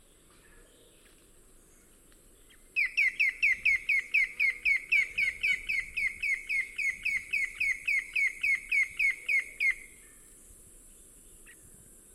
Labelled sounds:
Tsingy Wood Rail (Mentocrex beankaensis)
- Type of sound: song
- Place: Tsingy de Bemaraha, Madagascar
- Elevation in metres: 340
- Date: 2017-11-02 09:30